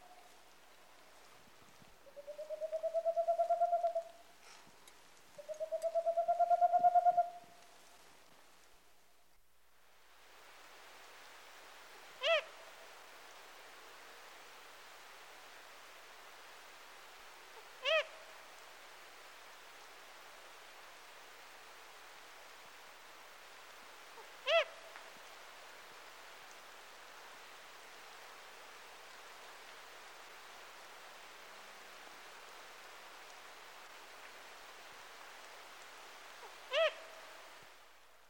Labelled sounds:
Boreal Owl (Aegolius funereus)
- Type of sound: call